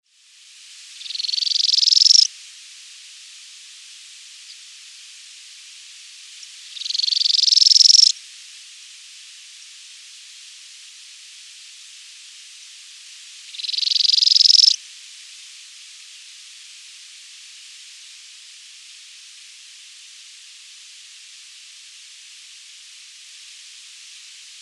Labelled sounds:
Austral Canastero (Asthenes anthoides)
- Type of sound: song
- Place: PN Lanin, Paso Tromen, Nuequen, Argentina
- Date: 2004-06-02